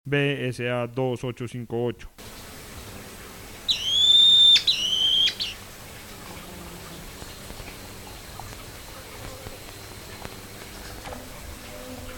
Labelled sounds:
Fuscous Flycatcher (Cnemotriccus fuscatus)
- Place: PNN Chiribiquete, cuñaré, Colombia
- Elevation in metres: 350
- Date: 2000-01-11